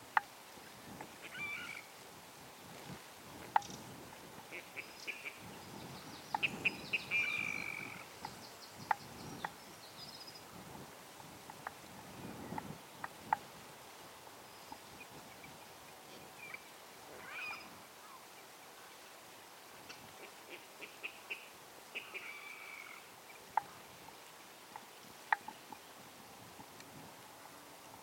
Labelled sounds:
Water Rail (Rallus aquaticus)
- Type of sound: song